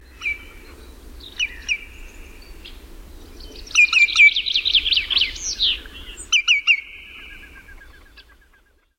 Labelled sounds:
Common Greenshank (Tringa nebularia)
- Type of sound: call
- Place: Pajulampi, Joutsa, Central Finland, Finland
- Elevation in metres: 80
- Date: 2007-05-03 07:00